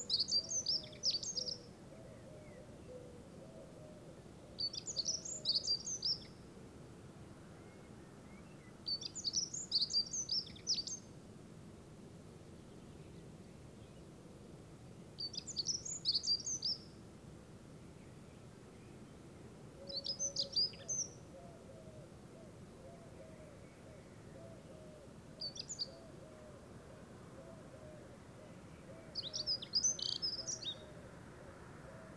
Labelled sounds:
Dunnock (Prunella modularis)
- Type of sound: song